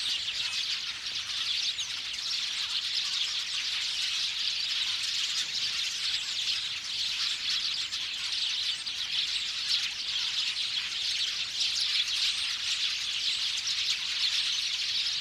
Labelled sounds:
Eurasian Tree Sparrow (Passer montanus)